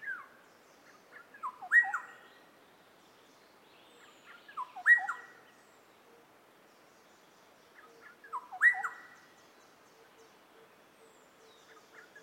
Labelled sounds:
Black-headed Oriole (Oriolus larvatus)
- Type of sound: song